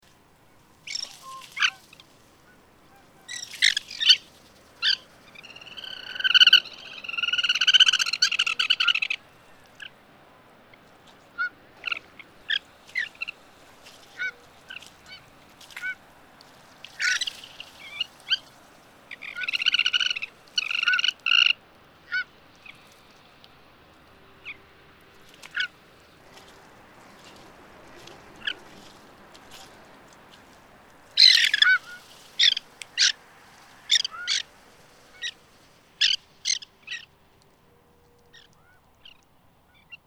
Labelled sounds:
Black Turnstone (Arenaria melanocephala)
- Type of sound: call
- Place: Oyhut Game Range, Ocean Shores, Grays Harbor Co., Washington, United States
- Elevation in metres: 10
- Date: 2012-09-08 15:00
- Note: natural vocalizations; calls from a small flock of birds flying and landing and then flying again, on mudflats surrounding a brackish pool